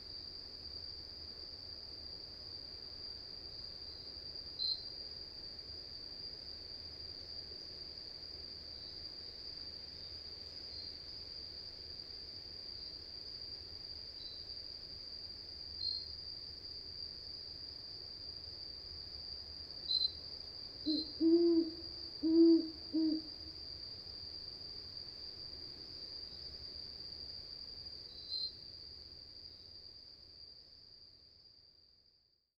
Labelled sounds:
Great Horned Owl (Bubo virginianus)
- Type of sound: call